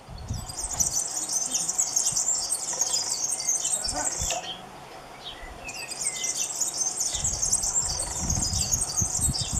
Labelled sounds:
European Serin (Serinus serinus)
- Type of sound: song
- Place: Ischia, Città Metropolitana di Napoli, Campania, Italy
- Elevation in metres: 50
- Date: 2017-06-18 15:30